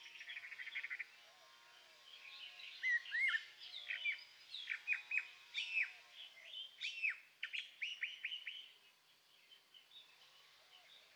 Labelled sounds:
Chinese Blackbird (Turdus mandarinus)
- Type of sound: song